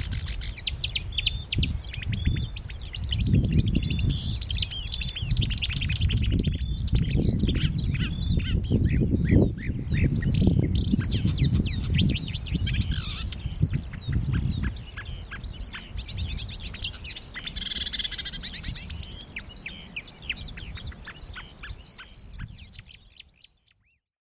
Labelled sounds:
Marsh Warbler (Acrocephalus palustris)
- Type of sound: song